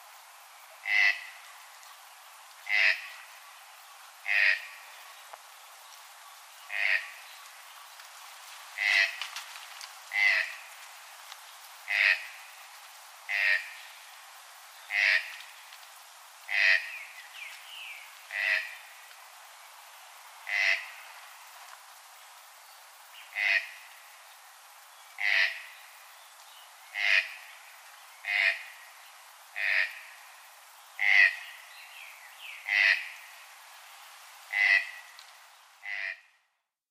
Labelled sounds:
Green-billed Toucan (Ramphastos dicolorus)
- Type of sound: song
- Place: Road to Agulhas Negras, Itatiaia, Rio de Janeiro, Brazil
- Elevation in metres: 400
- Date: 2015-10-07 15:00